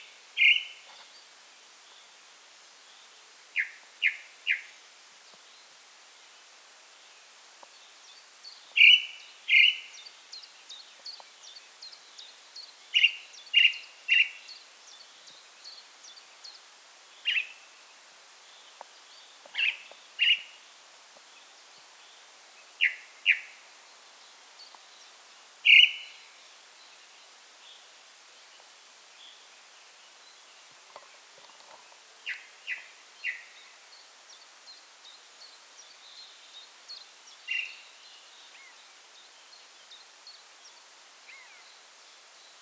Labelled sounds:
Ring Ouzel (Turdus torquatus)
- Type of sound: call